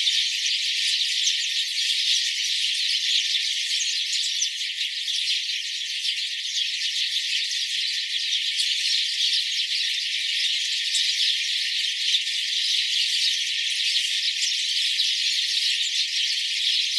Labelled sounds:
Eurasian Tree Sparrow (Passer montanus)